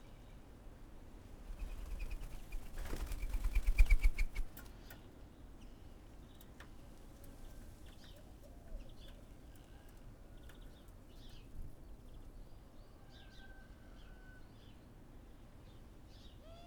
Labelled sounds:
Eurasian Collared Dove (Streptopelia decaocto)
- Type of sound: call, flight call, song
- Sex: male
- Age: adult
- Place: Ryedale District, (near Helperthorpe), North Yorkshire, England, United Kingdom
- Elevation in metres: 80
- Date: 2021-02-14 07:30
- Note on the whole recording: Collared dove song ... call ... dpa 4060s clipped to twigs to Zoom H5 ... taken from extended recording ... background noise